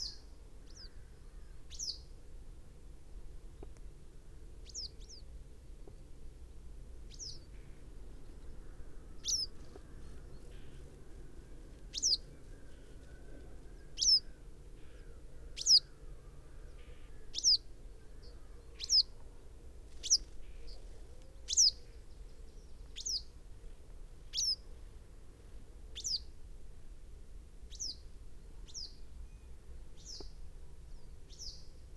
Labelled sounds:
Western Yellow Wagtail (Motacilla flava)